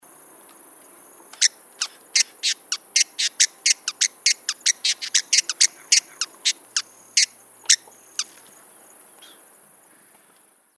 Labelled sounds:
Hooded Visorbearer (Augastes lumachella)
- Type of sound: song
- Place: Morro do Pai Inácio, Chapada Diamantina, Bahia, Brazil
- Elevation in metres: 1150
- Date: 2004-03-27 15:54
- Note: Same area. After some playback in the vicinity